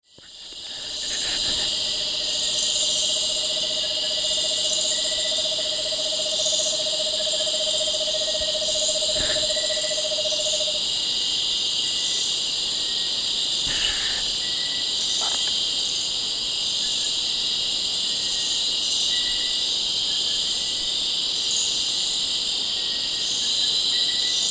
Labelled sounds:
Middle American Screech Owl (Megascops guatemalae)
- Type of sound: song
- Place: Cusuco National Park, Honduras
- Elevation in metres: 1396
- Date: 2015-07-06 20:30
- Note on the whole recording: Classic warbling call, bird calling distantly (stereo mic recording) from 0:01, 0:30 etc